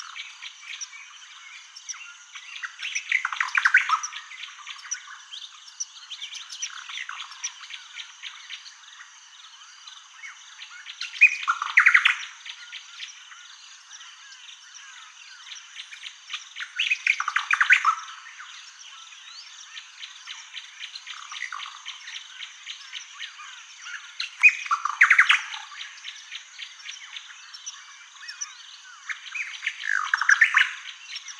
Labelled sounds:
Eastern Nicator (Nicator gularis)
- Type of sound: song